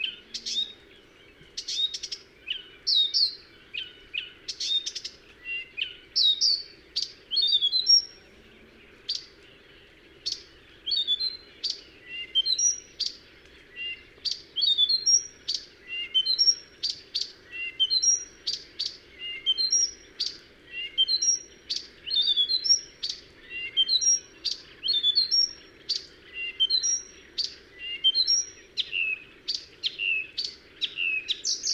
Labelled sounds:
Blyth's Reed Warbler (Acrocephalus dumetorum)
- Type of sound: song